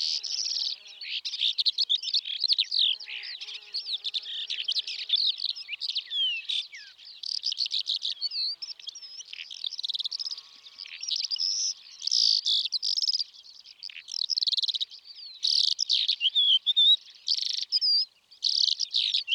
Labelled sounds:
Calandra Lark (Melanocorypha calandra)
- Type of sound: song